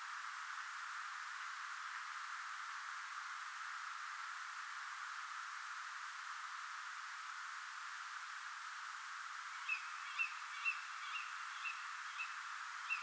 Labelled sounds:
Tawny Owl (Strix aluco)
- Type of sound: call